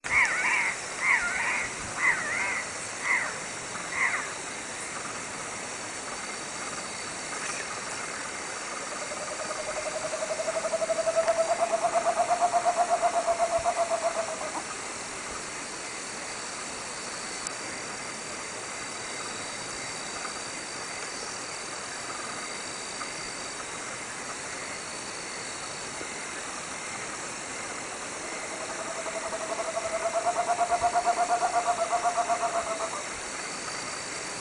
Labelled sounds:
Long-tufted Screech Owl (Megascops sanctaecatarinae)
- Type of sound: call, song
- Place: Vidal Ramos, Santa Catarina, Brazil
- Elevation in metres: 500
- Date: 2012-05-07 22:09